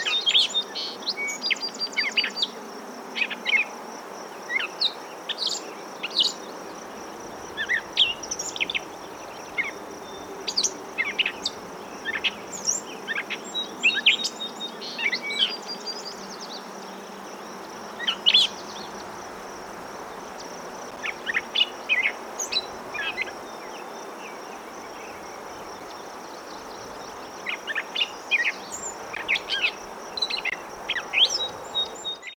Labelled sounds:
Grey Catbird (Dumetella carolinensis)